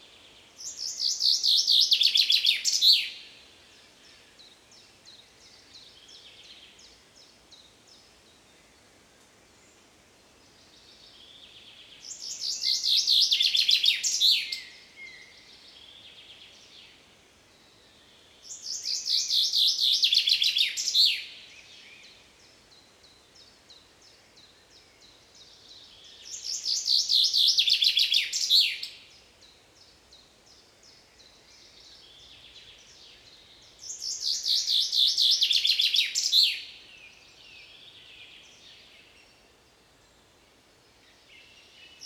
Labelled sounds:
Common Chaffinch (Fringilla coelebs)
- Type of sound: song